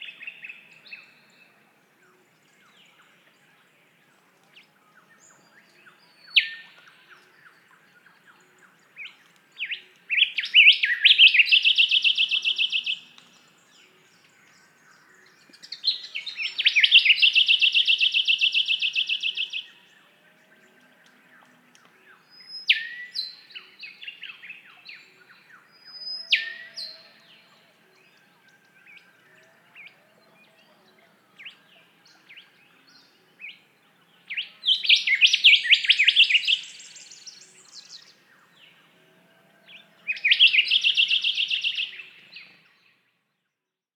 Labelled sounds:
Rufous Whistler (Pachycephala rufiventris)
- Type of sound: song